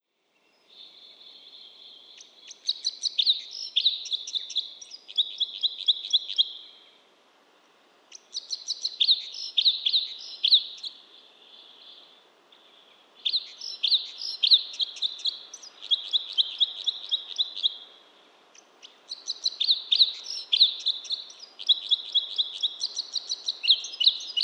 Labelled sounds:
Red Crossbill (Loxia curvirostra)
- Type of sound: flight call, song
- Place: Åsmyran, Umeå, Västerbottens län, Sweden
- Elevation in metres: 50
- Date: 2022-01-16 08:00